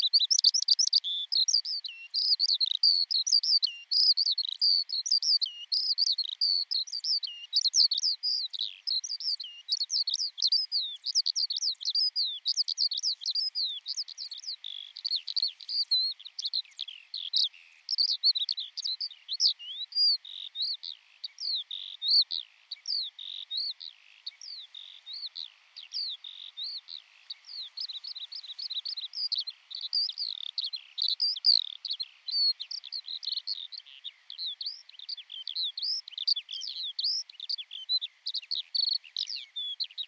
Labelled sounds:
Eurasian Skylark (Alauda arvensis)
- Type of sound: song